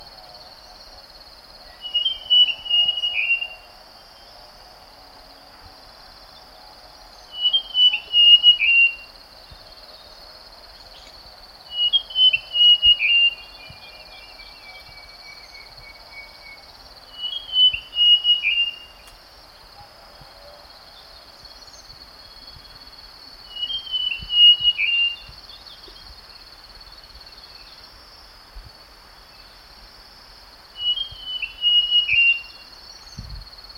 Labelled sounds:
Rusty Mouse-warbler (Origma murina)
- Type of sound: song
- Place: Arfak Mountains, Vogelkop, Papua, Indonesia
- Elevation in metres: 1400
- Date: 2018-08-28 11:00